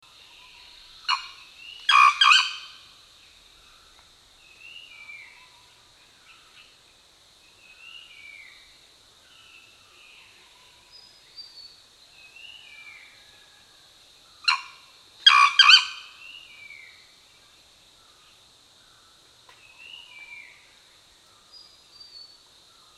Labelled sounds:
Sri Lanka Junglefowl (Gallus lafayettii)
- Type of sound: song
- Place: Kitulgala, Sri Lanka
- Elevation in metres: 80
- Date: 2014-03-27 08:20
- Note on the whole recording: natural vocalization; song from a male bird moving on the ground in a tea plantation at the edge of tall secondary forest